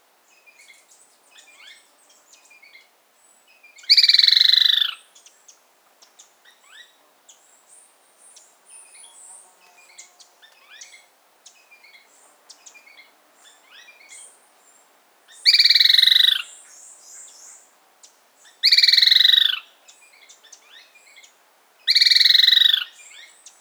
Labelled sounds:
Perija Tapaculo (Scytalopus perijanus)
- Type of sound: song
- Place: Vereda San Antonio, Cesar, Colombia
- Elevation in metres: 2200
- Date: 2022-11-12 06:38